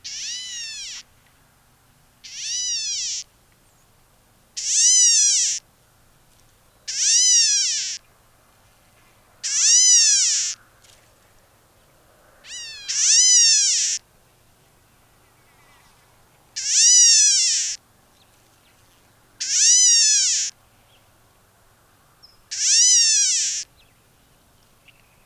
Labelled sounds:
California Gnatcatcher (Polioptila californica)
- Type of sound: call